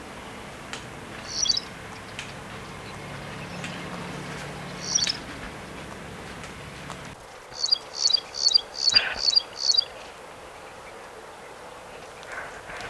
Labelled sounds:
Graceful Prinia (Prinia gracilis)